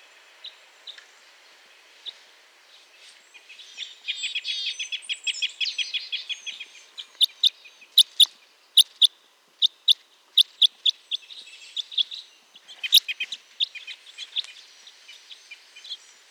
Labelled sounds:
Red Crossbill (Loxia curvirostra)